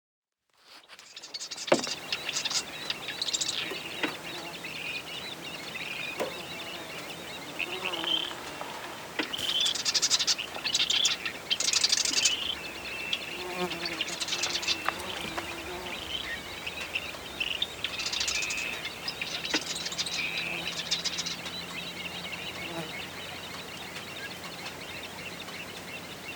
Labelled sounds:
Marsh Wren (Cistothorus palustris)
- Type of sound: song
- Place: Bear River Migratory Bird Refuge, Box Elder County, UT, United States
- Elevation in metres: 1300
- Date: 2022-09-06 14:12
- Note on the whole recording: Natural vocalization from several birds in a cattail marsh